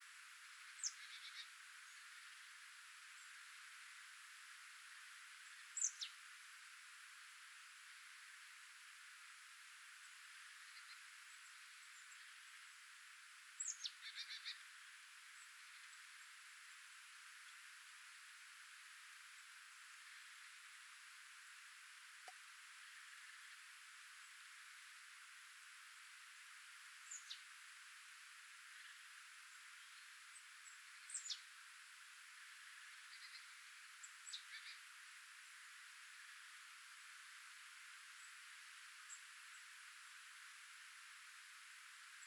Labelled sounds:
Marsh Tit (Poecile palustris)
- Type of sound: alarm call
- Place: Siebentischwald, Augsburg, Bavarian Swabia, Bavaria, Germany
- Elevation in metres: 500
- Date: 2015-01-24 08:00